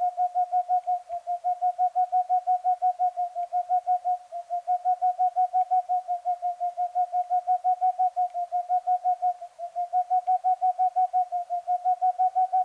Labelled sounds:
Boreal Owl (Aegolius funereus)
- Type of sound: song